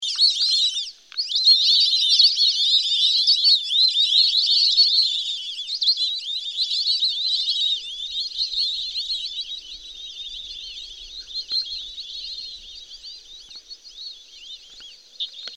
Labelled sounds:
White-faced Whistling Duck (Dendrocygna viduata)
- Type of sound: flight call
- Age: adult
- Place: Maricá, Maricá, Rio de Janeiro, Brazil
- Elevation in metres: 20
- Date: 2020-07-04 11:31